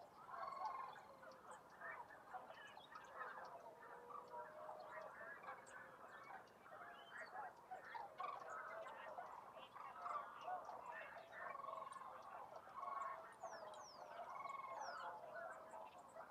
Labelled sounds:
Siberian Crane (Leucogeranus leucogeranus)